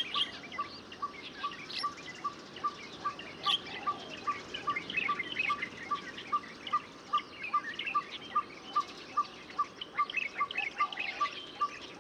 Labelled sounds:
White-breasted Waterhen (Amaurornis phoenicurus)
- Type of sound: call